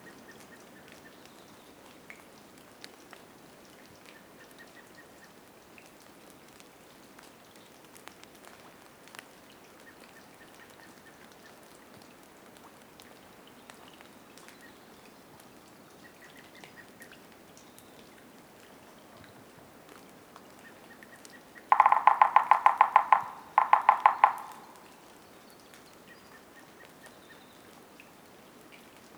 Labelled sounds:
Yellow-bellied Sapsucker (Sphyrapicus varius)
- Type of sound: drumming